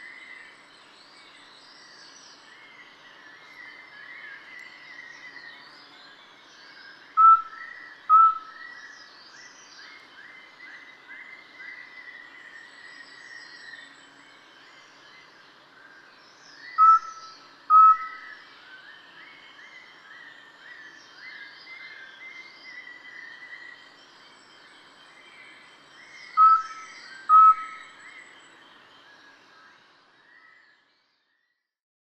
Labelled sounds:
Mountain Scops Owl (Otus spilocephalus)